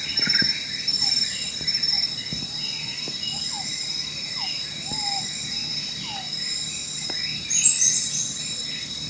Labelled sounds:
Thick-billed Green Pigeon (Treron curvirostra)
- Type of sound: song
- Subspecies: curvirostra
- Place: Ton Chong Fa, Khao Lak, Thailand
- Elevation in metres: 120
- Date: 2024-03-05 06:00